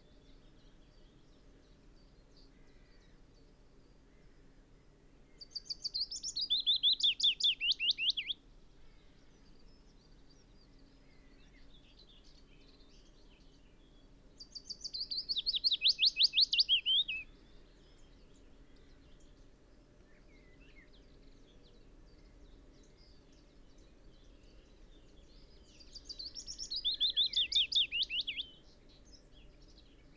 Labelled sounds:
Willow Warbler (Phylloscopus trochilus)
- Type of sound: song